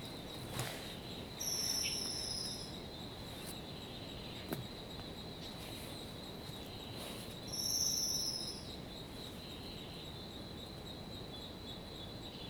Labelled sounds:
Melanesian Thicketbird (Cincloramphus whitneyi)
- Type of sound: song